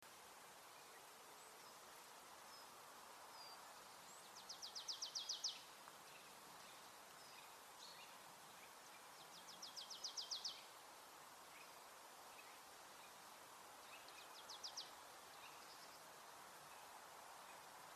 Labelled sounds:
Marsh Tit (Poecile palustris)
- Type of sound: call, song
- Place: Königstuhl Heidelberg, Germany
- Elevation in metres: 550
- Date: 2018-12-30 10:59